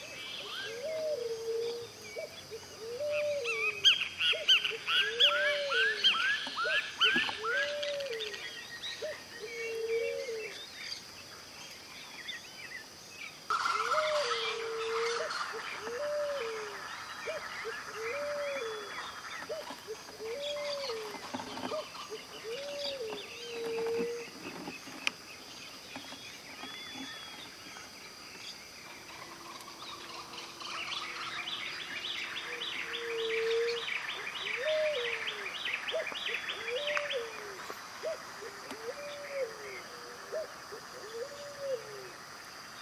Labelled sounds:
Pale-vented Pigeon (Patagioenas cayennensis)
- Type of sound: song
- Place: Condomínio Mansões do Araguaia - Nova Crixás, Goiás, Brazil
- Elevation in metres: 240
- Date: 2023-10-14 6:35